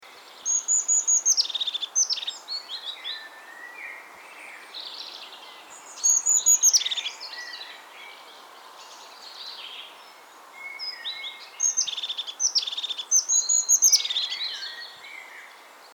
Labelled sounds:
European Crested Tit (Lophophanes cristatus)
- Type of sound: song
- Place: Dwingelderveld, Drenthe, Netherlands
- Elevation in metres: 5
- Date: 2009-04-01